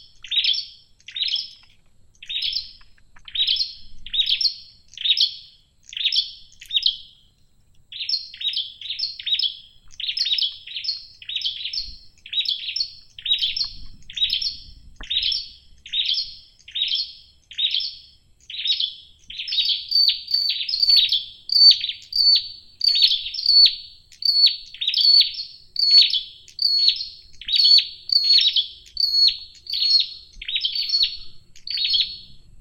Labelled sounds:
Ashy Tailorbird (Orthotomus ruficeps)
- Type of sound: song